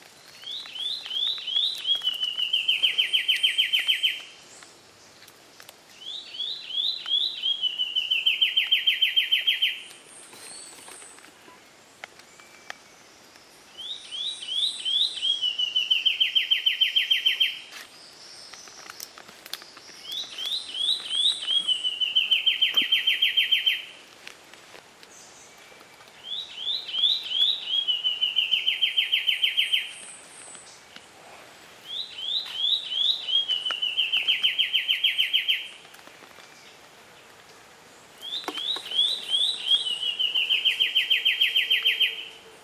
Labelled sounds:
Buff-rumped Warbler (Myiothlypis fulvicauda)
- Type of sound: song
- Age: adult
- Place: Sinop, MT 423 Rio de Maria, Mato Grosso, Brazil
- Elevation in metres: 360
- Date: 2023-02-18 17:22
- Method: in the hand